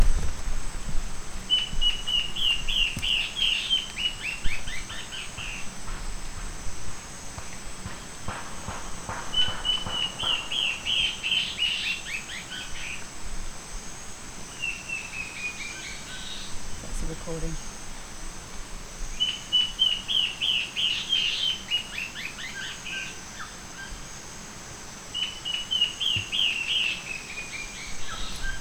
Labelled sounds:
Peruvian Warbling Antbird (Hypocnemis peruviana)
- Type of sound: song
- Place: Brazil
- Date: 2009-04-14
- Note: track T2094